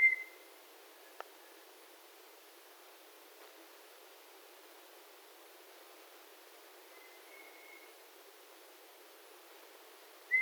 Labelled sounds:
White-bellied Antpitta (Grallaria hypoleuca)
- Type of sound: song